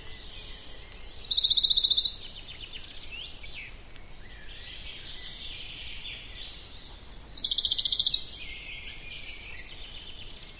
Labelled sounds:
Western Bonelli's Warbler (Phylloscopus bonelli)
- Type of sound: song